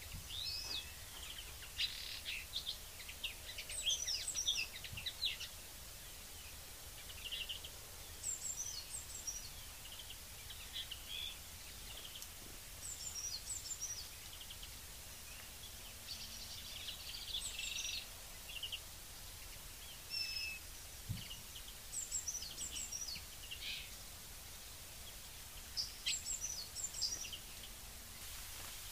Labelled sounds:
Common Linnet (Linaria cannabina)